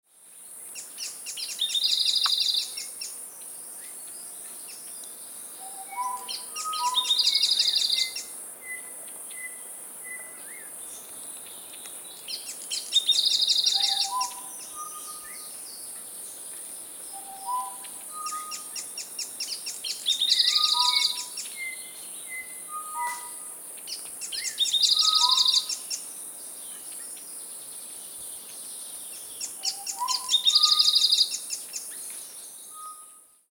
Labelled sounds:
Chestnut-throated Apalis (Apalis porphyrolaema)
- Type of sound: song
- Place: Saimo Hills, Kenya
- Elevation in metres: 2500
- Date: 2018-11-05 09:30